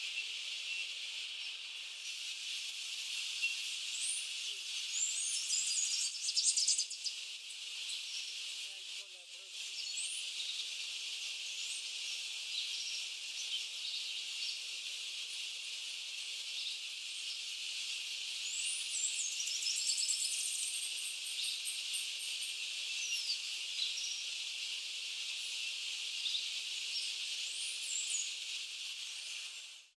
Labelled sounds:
Choco Brushfinch (Atlapetes crassus)